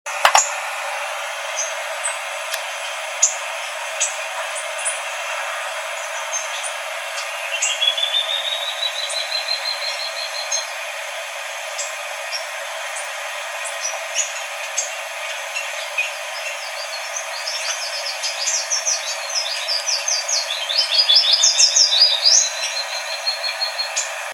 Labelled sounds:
Crescent-faced Antpitta (Grallaricula lineifrons)
- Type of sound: song
- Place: Parque Natural Los Nevados, Colombia
- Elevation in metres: 4300
- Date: 2011-02-15 08:00